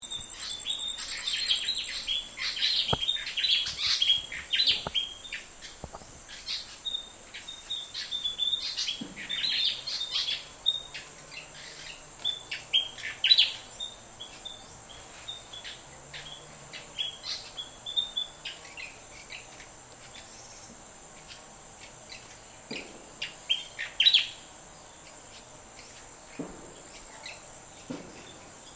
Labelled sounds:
Philippine Pied Fantail (Rhipidura nigritorquis)
- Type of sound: call, song
- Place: Mindanao; Zamboanga, Pasonanca Watershed Reserve, Cabonegro, Philippines
- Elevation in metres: 450
- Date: 2009-12-10
- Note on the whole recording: Previously published on AVoCet as AV10976. Certainty: 100%. ID determined by: not specifically indicated; recordist normally sees birds recorded and indicates if any question. GPS: estimate from Google Earth